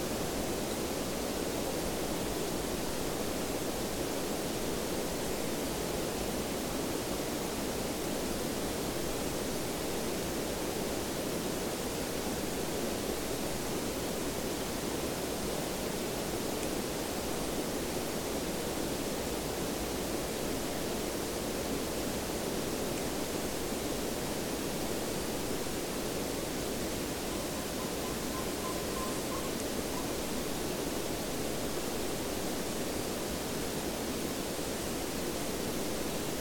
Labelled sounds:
Northern Saw-whet Owl (Aegolius acadicus)